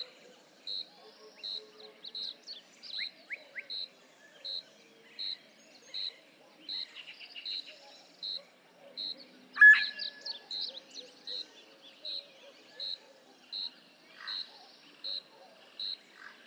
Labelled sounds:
Elegant Quail (Callipepla douglasii)